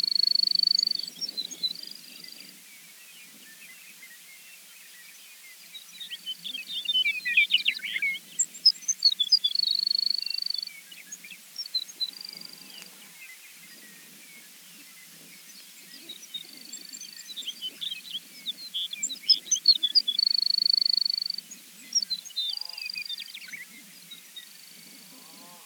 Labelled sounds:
Baird's Sparrow (Centronyx bairdii)
- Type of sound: song